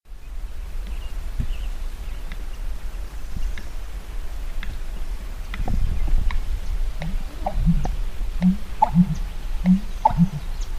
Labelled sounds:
American Bittern (Botaurus lentiginosus)
- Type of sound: song
- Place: Newlands, BC, Canada
- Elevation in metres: 599
- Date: 2013-06-16 20:45